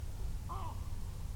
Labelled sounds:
Eurasian Bittern (Botaurus stellaris)
- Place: Parc naturel régional du Perche (near Perche-en-Nocé), Orne, Normandie, France
- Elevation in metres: 140
- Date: 2021-10-15 22:30